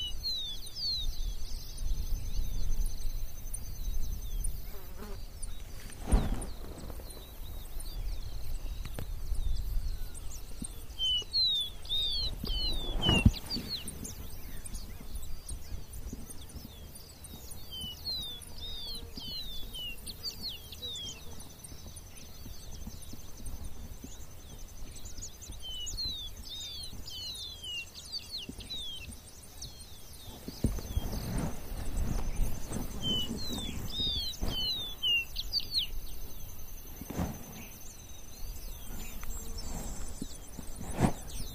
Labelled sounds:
Dark-throated Seedeater (Sporophila ruficollis)
- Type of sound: song